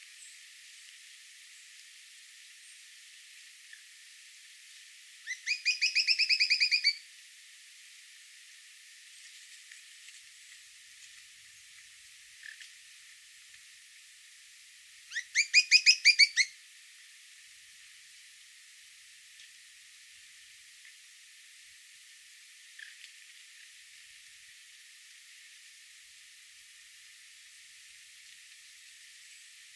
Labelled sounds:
Black-throated Tody-Tyrant (Hemitriccus granadensis)
- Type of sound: song